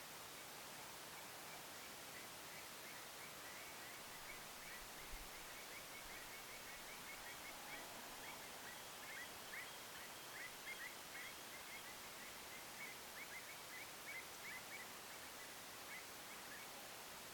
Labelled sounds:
Pied Avocet (Recurvirostra avosetta)
- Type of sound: nocturnal flight call
- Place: Drachten, Smallingerland, Friesland, Netherlands
- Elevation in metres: 0
- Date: 2023-04-09 02:15